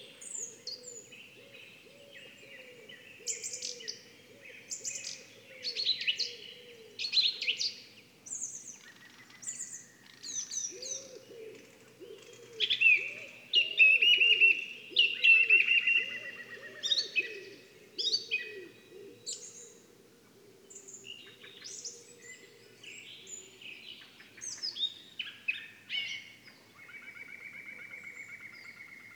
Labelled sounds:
Song Thrush (Turdus philomelos)
- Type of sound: song